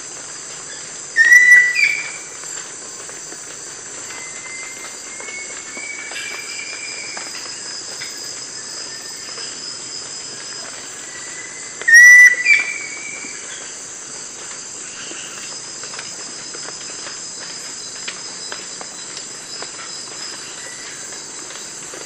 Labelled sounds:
Hook-billed Kingfisher (Melidora macrorrhina)
- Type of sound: song